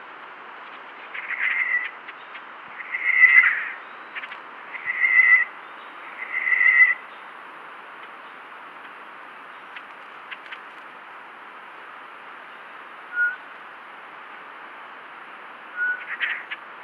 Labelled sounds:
Woodward's Batis (Batis fratrum)
- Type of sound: song